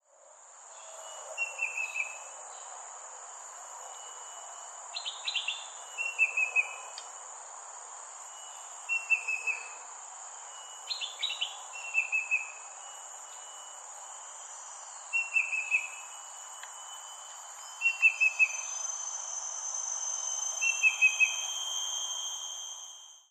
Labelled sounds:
Banded Bay Cuckoo (Cacomantis sonneratii)
- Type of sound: song
- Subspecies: sonneratii
- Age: adult
- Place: Taman Botani Shah Alam, Selangor, Malaysia
- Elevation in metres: 50
- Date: 2023-03-30 11:00